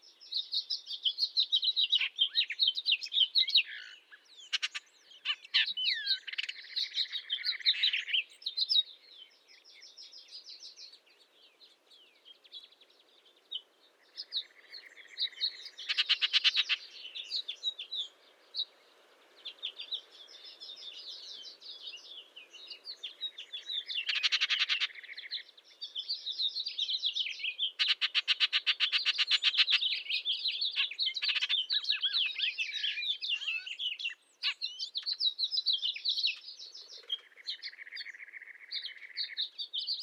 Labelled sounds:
Bullock's Oriole (Icterus bullockii)